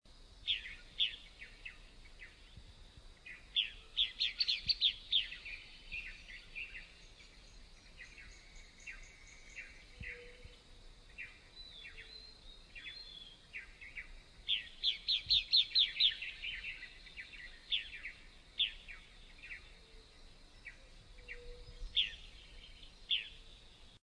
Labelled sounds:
Three-striped Flycatcher (Conopias trivirgatus)
- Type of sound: call
- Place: Monte San Pedro Mi, Itapúa Department, Paraguay
- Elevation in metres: 220
- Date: 2001-10-06 06:30